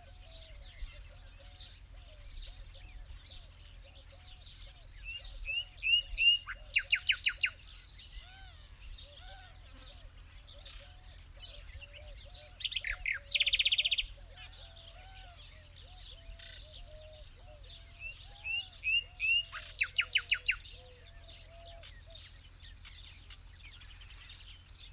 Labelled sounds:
Common Nightingale (Luscinia megarhynchos)
- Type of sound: song